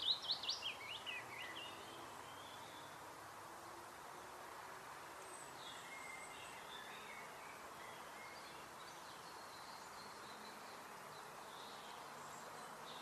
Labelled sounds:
Willow Warbler (Phylloscopus trochilus)